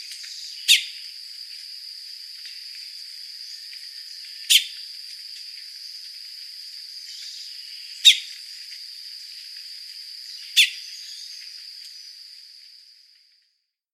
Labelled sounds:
Lemon-rumped Tanager (Ramphocelus icteronotus)
- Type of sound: call
- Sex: male
- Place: Mindo, Pichincha, Ecuador
- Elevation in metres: 1200
- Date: 2015-03-18 09:00